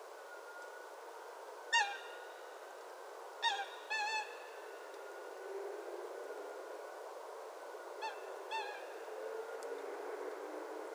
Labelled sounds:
Eurasian Coot (Fulica atra)
- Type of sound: flight call, nocturnal flight call
- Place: Les préjaudes (near Feuguerolles-Bully), Calvados, Normandy, France
- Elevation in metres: 40
- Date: 2024-03-06 21:58